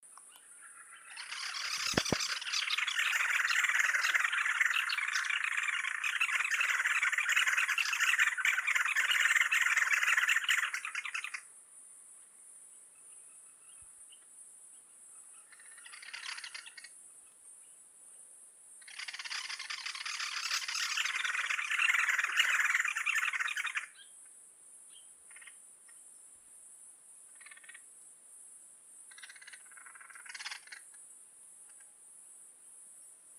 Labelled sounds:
White-headed Wood Hoopoe (Phoeniculus bollei)
- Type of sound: song
- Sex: male
- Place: Malu, Naivasha, Nakuru County, Kenya
- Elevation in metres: 2100
- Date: 2015-11-21 18:00